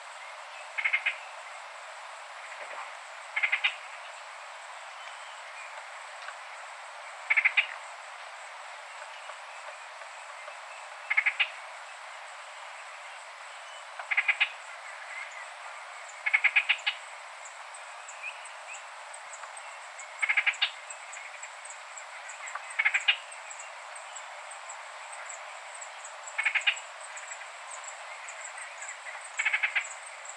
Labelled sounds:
Lowland Tiny Greenbul (Phyllastrephus debilis)
- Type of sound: call
- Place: Arabuko-Sokoke Forest, Kenya
- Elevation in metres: 60
- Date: 2022-04-21 18:00